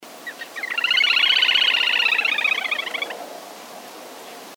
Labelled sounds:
Little Grebe (Tachybaptus ruficollis)
- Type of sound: song
- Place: Eittinger Weiher, Oberbayern, Bayern, Germany
- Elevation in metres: 440
- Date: 2018-04-08 14:00